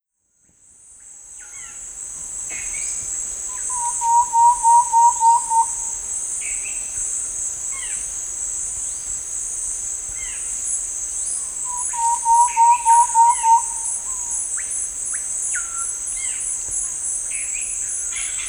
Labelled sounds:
Thrush-like Antpitta (Myrmothera campanisona)
- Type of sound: song
- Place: Novo Airão, Amazonas, Brazil
- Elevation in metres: 70
- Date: 2019-04-01 16:40
- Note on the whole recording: Terra firme. Five minutes after some playback the bird got really close and started an endless song, being still invisible. Impressive!